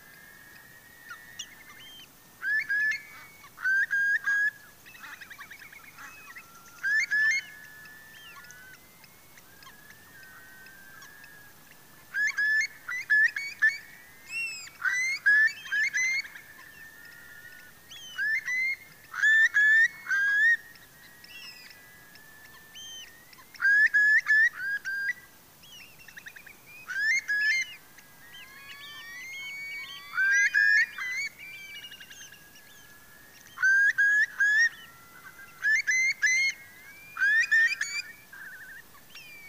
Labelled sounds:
Eurasian Curlew (Numenius arquata)
- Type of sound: nocturnal flight call